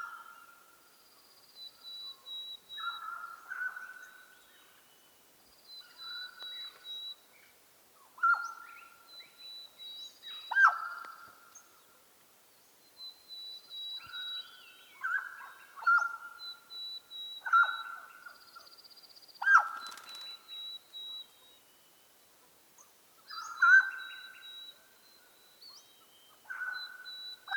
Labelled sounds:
Mountain Quail (Oreortyx pictus)